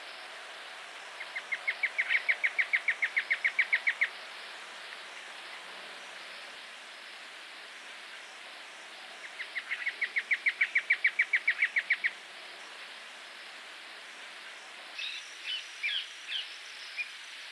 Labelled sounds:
Black-hooded Antwren (Formicivora erythronotos)